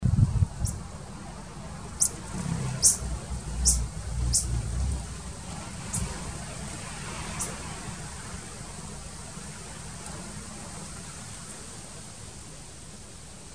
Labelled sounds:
Blue-throated Hillstar (Oreotrochilus cyanolaemus)
- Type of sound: in the nest before feeding the chicks
- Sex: female
- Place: El Oro, Ecuador
- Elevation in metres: 3700
- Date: 2019-02-12 09:30
- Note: Sound made by the female before feeding the chicks